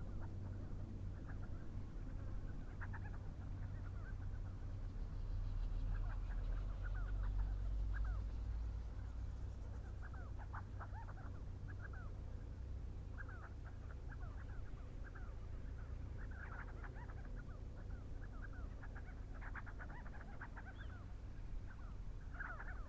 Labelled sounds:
Spotted Sandgrouse (Pterocles senegallus)
- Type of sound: call